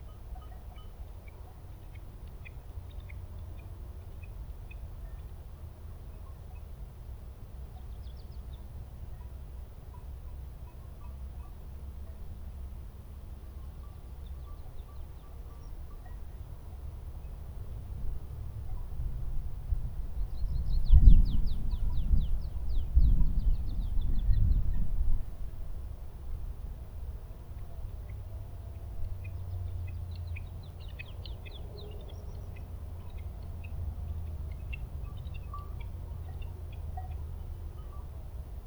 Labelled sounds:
Rock Partridge (Alectoris graeca)
- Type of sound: song
- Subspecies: saxatilis
- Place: Vezzano, Provincia di Trento, Trentino-Alto Adige, Italy
- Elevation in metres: 1600
- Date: 2018-06-15 08:20